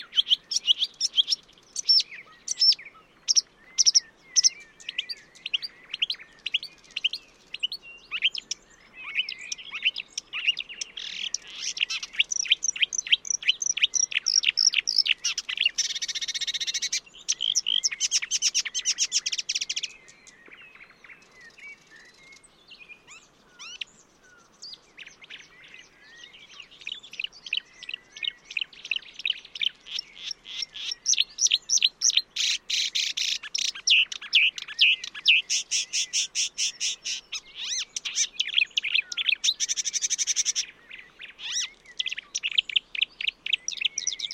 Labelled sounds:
Marsh Warbler (Acrocephalus palustris)
- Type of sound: song